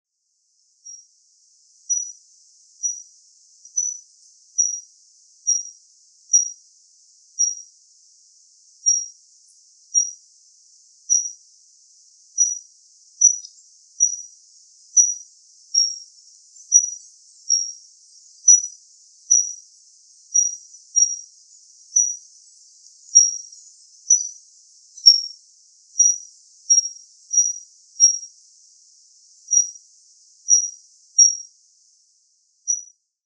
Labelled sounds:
Pale-legged Leaf Warbler (Phylloscopus tenellipes)
- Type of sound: call
- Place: Perlis (near Kaki Bukit), Perlis, Malaysia
- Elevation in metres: 220
- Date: 2024-02-12 12:00